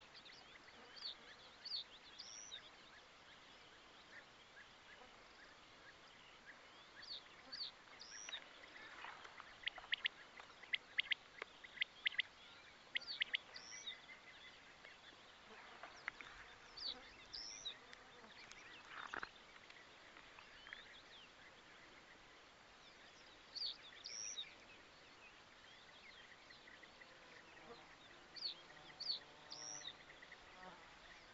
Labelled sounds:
Common Reed Bunting (Emberiza schoeniclus)
- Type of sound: song
- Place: Poretskiy rayon, Chuvashia, Russian Federation
- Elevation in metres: 80
- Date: 2013-06-09 11:30